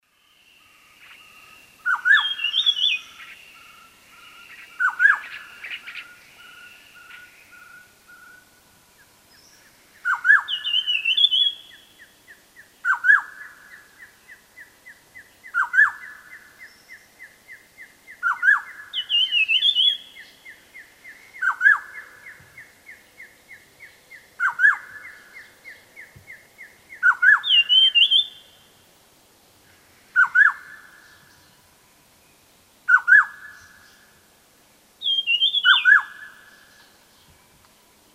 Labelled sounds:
Black-necklaced Scimitar Babbler (Erythrogenys erythrocnemis)
- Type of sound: song
- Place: Touwu Township, Miaoli County, Taiwan
- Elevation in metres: 200
- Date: 2011-03-13